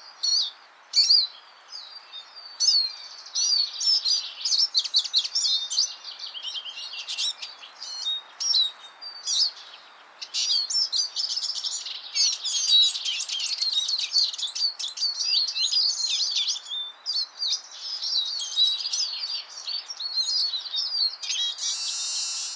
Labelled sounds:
Eurasian Siskin (Spinus spinus)